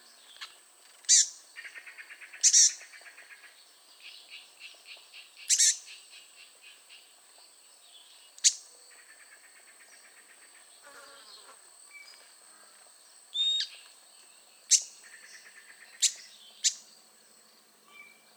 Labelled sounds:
Northern Beardless Tyrannulet (Camptostoma imberbe)
- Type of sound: call